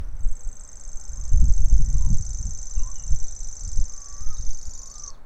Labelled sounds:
Common Grasshopper Warbler (Locustella naevia)
- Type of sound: song
- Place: Christiansø, Ertholmene, Capital Region of Denmark, Denmark
- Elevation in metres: 10
- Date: 2020-06-01 09:24
- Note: Filter: Noise redution